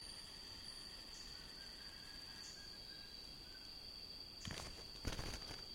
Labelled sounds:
Masked Trogon (Trogon personatus)
- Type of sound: call
- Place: Santa Cecilia, Serrania de San Lucas, Colombia
- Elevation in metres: 1550
- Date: 2010-01-09 07:00
- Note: Bird not seen. Is this Trogon personatus or something else?